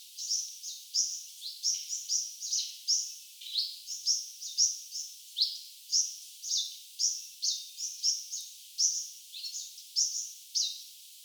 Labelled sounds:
White-tailed Crested Flycatcher (Elminia albonotata)
- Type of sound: call
- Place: Uzunguni area and forest edge, Mafwemiro forest southern end, Mpwapwa, Dodoma Region, Tanzania
- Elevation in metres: 2025
- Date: 2019-06-19 09:06